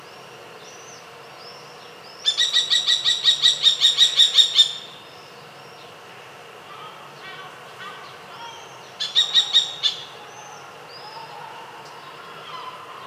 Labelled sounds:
Common Kestrel (Falco tinnunculus)
- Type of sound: flight call
- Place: Montpellier, Hérault, Occitanie, France
- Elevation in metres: 40
- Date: 2023-06-25 21:23